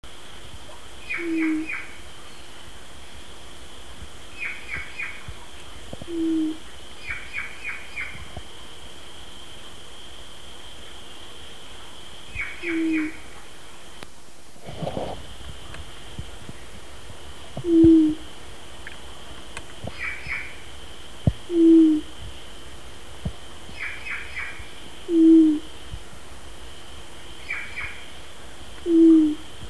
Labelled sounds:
White-throated Quail-Dove (Zentrygon frenata)
- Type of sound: call
- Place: Ridgetop, Cord. Vaquero, San Martin, Peru
- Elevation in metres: 1500
- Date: 2005-07-27 15:30